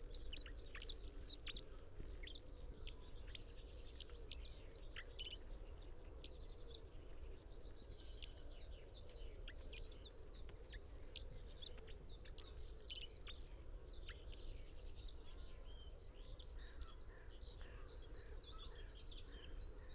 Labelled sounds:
Dunnock (Prunella modularis)